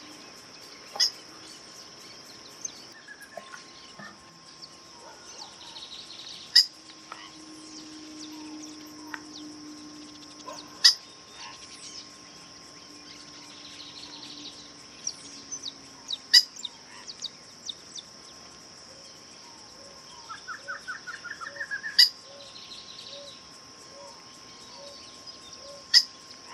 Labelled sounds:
Little Cuckoo (Coccycua minuta)
- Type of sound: song
- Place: Setor Samambaia, mata seca, perto da UFG-Agronomia, Goiânia-Goiás, Brazil
- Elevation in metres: 750
- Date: 2019-01-28 7:50